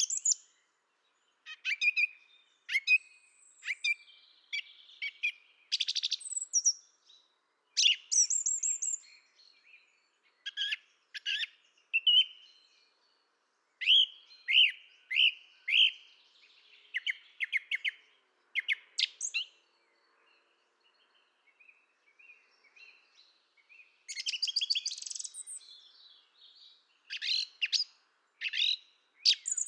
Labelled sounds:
Song Thrush (Turdus philomelos)
- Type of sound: song